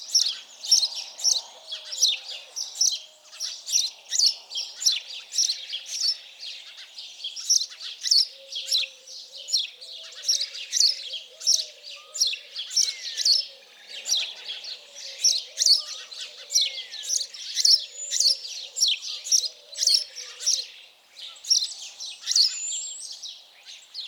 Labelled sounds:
Spanish Sparrow (Passer hispaniolensis)
- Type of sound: song